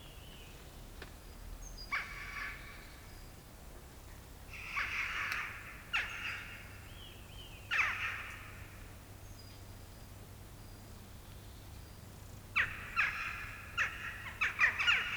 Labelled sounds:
Western Jackdaw (Coloeus monedula)
- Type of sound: call
- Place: Hollybush, Herefordshire, England, United Kingdom
- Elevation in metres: 150
- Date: 2019-01-20 08:59